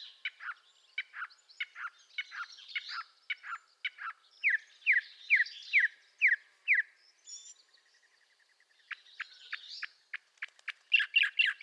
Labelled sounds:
Northern Mockingbird (Mimus polyglottos)